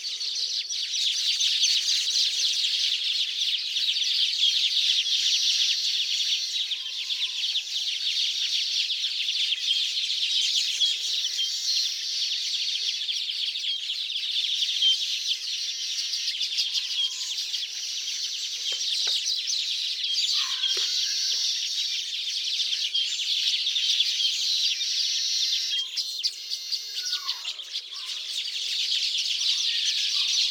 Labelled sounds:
Baya Weaver (Ploceus philippinus)
- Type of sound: call